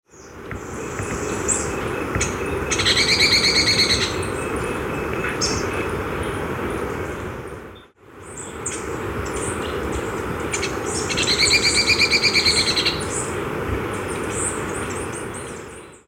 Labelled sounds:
Smoky-brown Woodpecker (Leuconotopicus fumigatus)
- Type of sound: call
- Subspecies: fumigatus
- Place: Pichincha: ridge between Río Mindo and Río Nambillo, 3 km SE Mindo, Ecuador
- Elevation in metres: 1620
- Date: 1997-07-29 08:35